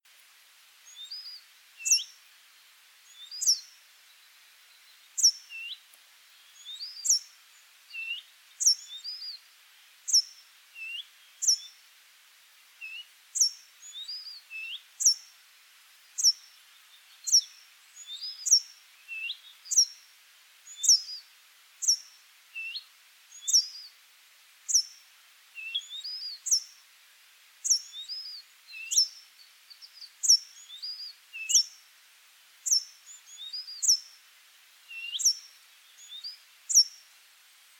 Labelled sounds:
Brambling (Fringilla montifringilla)
- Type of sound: alarm call
- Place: Lierne, Trøndelag, Norway
- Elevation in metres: 480
- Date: 2019-07-04 12:00